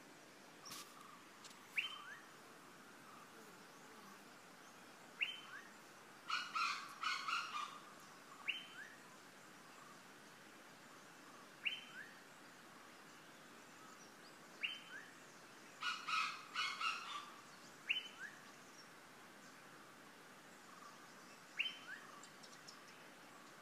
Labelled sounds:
Grey Junglefowl (Gallus sonneratii)
- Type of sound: call
- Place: Aveda Poppal Wadi, Uttara Kannada, Karnataka, India
- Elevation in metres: 600
- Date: 2015-03-13 07:00
- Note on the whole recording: iPhone4 unedited